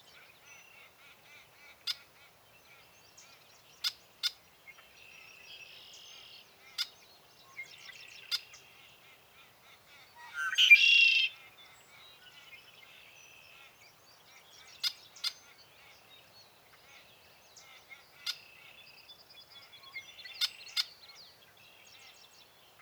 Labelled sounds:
Red-winged Blackbird (Agelaius phoeniceus)